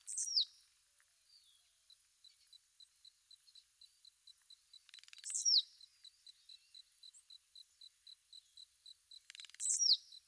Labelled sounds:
Blue-black Grassquit (Volatinia jacarina)
- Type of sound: song